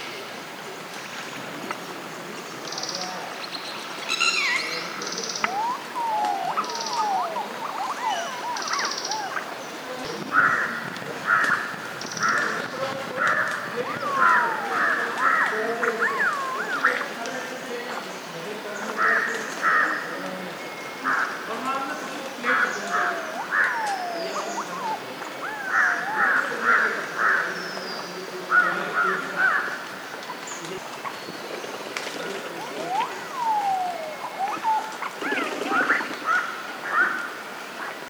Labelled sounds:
Yellow-footed Green Pigeon (Treron phoenicopterus)
- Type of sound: song